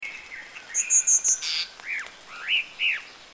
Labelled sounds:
Southern Black Tit (Melaniparus niger)
- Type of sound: song
- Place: Marutswa Forest, Bulwer, KwaZulu-Natal, South Africa
- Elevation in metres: 1500
- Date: 2018-12-26 06:23